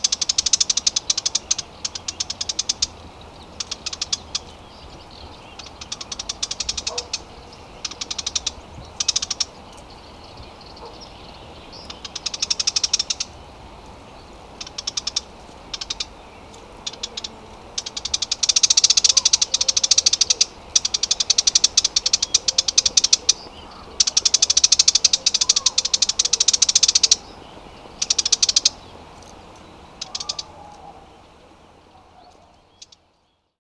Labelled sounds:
Sardinian Warbler (Curruca melanocephala)
- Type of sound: alarm call